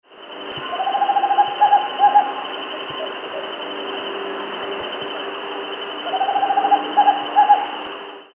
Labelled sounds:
Tropical Screech Owl (Megascops choliba)
- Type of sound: song
- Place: Puerto Iguazu, Misiones, Argentina
- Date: 1999-10-30